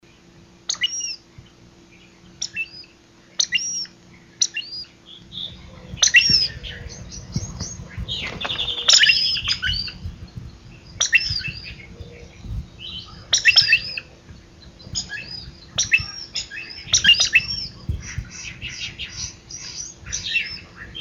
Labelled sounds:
Groove-billed Ani (Crotophaga sulcirostris)
- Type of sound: call
- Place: Refugio de Vida Silvestre Laquipampa, Peru
- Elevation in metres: 300
- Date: 2008-07-12 8:00